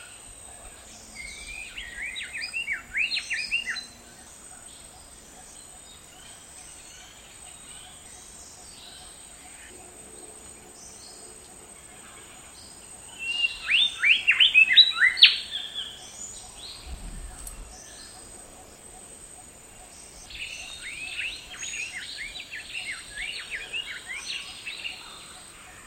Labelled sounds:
Mangrove Whistler (Pachycephala cinerea)
- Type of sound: song
- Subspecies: cinerea
- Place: Kuala Selangor, Selangor, Malaysia
- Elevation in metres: 20
- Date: 2014-07-24 09:30